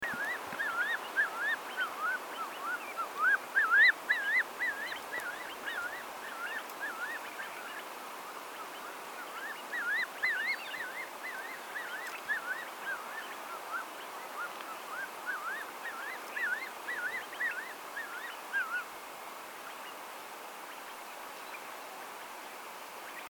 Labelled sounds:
Crowned Eagle (Stephanoaetus coronatus)
- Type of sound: flight call
- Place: Udekwa, Udzungwa Mts. (On route from ranger station to Sikuni Camp), Tanzania
- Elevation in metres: 1700
- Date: 2017-10-06 14:11